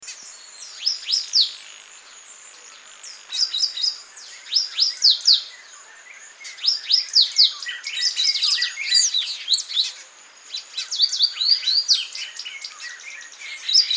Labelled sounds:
African Pied Wagtail (Motacilla aguimp)
- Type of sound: call
- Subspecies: vidua
- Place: Mvuu, Liwonde, Malawi
- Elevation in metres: 480
- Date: 2015-12-06 16:17